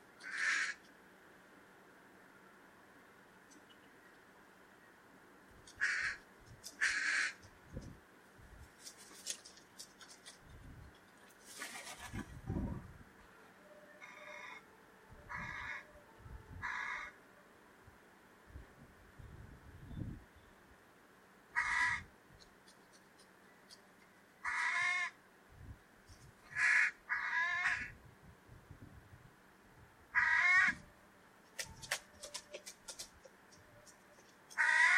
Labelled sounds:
Hooded Crow (Corvus cornix)